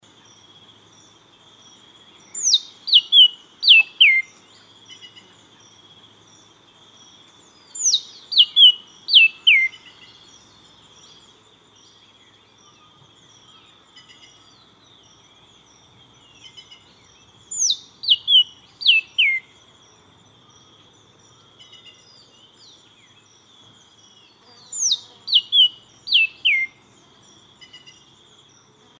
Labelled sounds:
Fawn-breasted Wren (Cantorchilus guarayanus)
- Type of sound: song
- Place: Corumbá, MS, Brazil
- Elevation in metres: 150
- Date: 2000-01-16 06:33
- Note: Morro do Urucum. Scrubby secondary growth. After playback